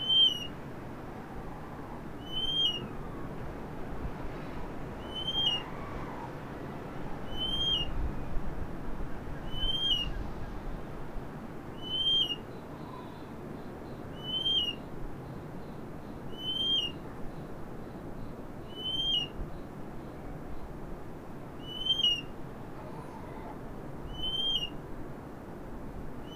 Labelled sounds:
Black-bellied Storm Petrel (Fregetta tropica)
- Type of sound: song